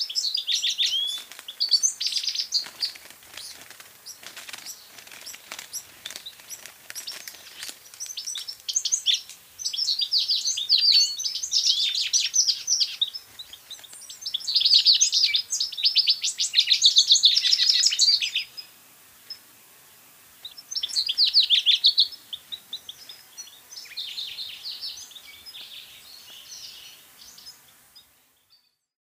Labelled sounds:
Lawrence's Goldfinch (Spinus lawrencei)
- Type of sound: song